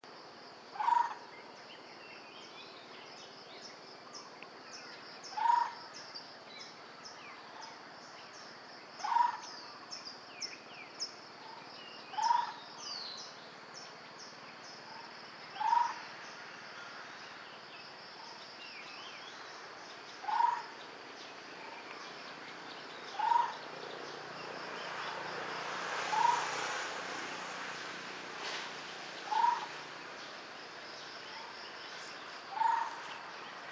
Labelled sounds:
Lineated Barbet (Psilopogon lineatus)
- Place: Bang Muang, Thai Life Resort., Thailand
- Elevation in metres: 10
- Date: 2019-02-26 07:33
- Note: Help needed